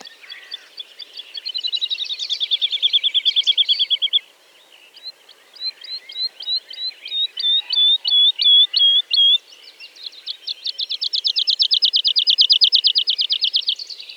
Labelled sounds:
Woodlark (Lullula arborea)
- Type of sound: song